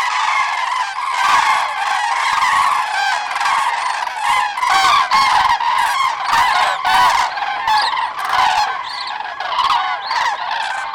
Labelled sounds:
Common Crane (Grus grus)
- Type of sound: flight call